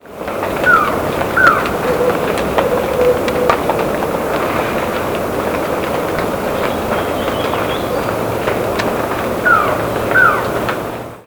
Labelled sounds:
Collared Trogon (Trogon collaris)
- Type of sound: dawn song, song
- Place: Santuario Bosque de Niebla, Mexico
- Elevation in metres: 1400
- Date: 2016-03-29 06:22